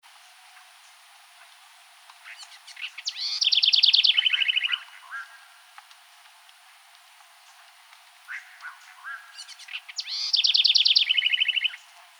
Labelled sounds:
House Wren (Troglodytes aedon)
- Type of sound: song
- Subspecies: musculus
- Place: Reserva Ecológica dos Petroleiros, Tinguá, Nova Iguaçu, RJ, Brazil
- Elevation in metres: 90
- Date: 2016-09-04 11:30
- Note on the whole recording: Reserva Ecológica dos Petroleiros, Tinguá